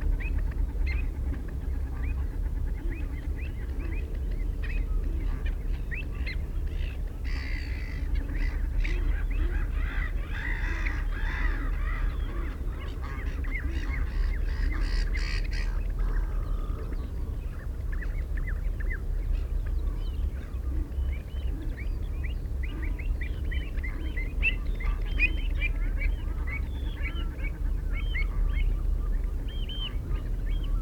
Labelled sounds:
Pied Avocet (Recurvirostra avosetta)
- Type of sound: call